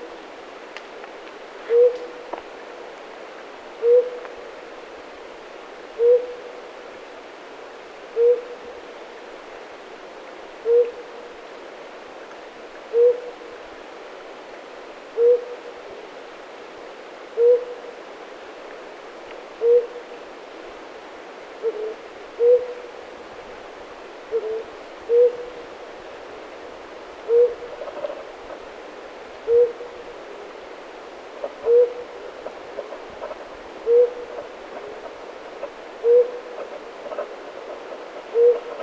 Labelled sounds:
Flammulated Owl (Psiloscops flammeolus)
- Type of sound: call